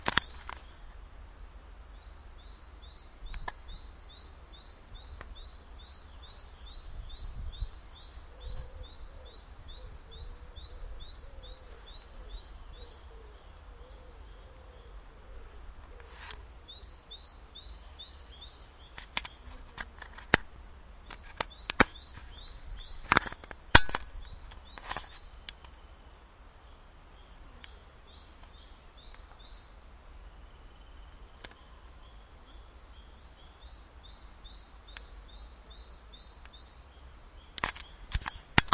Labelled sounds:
Great Tit (Parus major)
- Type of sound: song
- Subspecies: major
- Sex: male
- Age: adult
- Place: Gmina Kęty (near Kęty), Powiat oświęcimski, Małopolskie, Poland
- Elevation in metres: 280
- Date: 2021-04-02 17:11